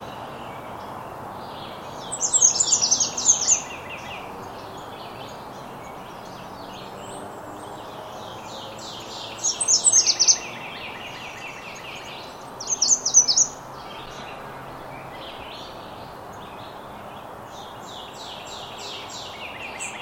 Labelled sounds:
Nashville Warbler (Leiothlypis ruficapilla)
- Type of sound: song
- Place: Sharp's Ridge Memorial Park, Knoxville, Tennessee, United States
- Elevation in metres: 400
- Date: 2014-05-03 10:00